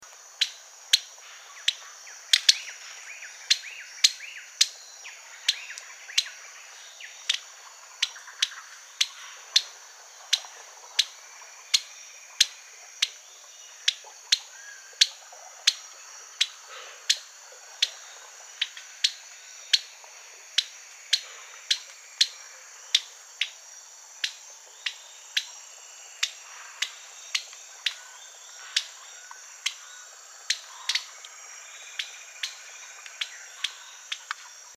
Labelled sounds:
Silvered Antbird (Sclateria naevia)
- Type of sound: call
- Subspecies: toddi
- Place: Cristalino Jungle Lodge, MT, Brazil
- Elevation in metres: 250
- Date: 2009-09-29 09:00